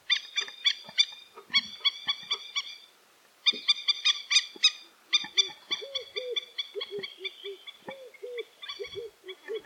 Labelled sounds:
African Wattled Lapwing (Vanellus senegallus)
- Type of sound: call
- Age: adult
- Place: City of Matlosana (near Klerksdorp), Southern DC, North West, South Africa
- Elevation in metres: 1300
- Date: 2021-04-11 15:30
- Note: Calling as birds flew off